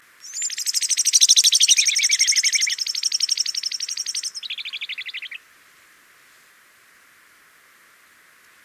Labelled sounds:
Rufous-eared Brushfinch (Atlapetes rufigenis)
- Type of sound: call
- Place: Llanganuco lake area, Ancash, Peru
- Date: 2008-07-25 08:00
- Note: ID certainty 100%. (Archiv. tape 532 side A track 48 seq. A)